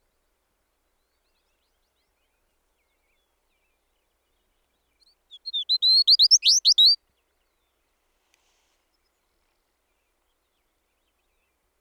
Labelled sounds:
Smith's Longspur (Calcarius pictus)